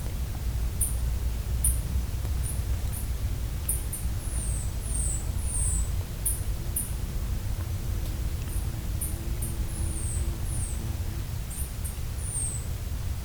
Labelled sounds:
Pectoral Sparrow (Arremon taciturnus)